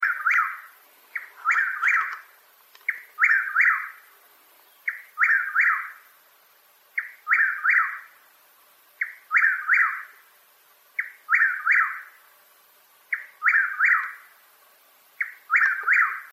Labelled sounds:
Chuck-will's-widow (Antrostomus carolinensis)
- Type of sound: song
- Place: Young Prairie State Natural Area, Wisconsin, United States
- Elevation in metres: 260
- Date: 2018-06-18 22:00